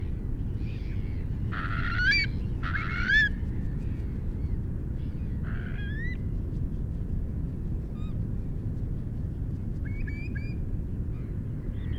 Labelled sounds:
Eurasian Curlew (Numenius arquata)
- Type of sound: alarm call, call, flight call
- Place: Budle Bay, Northumberland, England, United Kingdom
- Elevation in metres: 0
- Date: 2019-11-04 07:05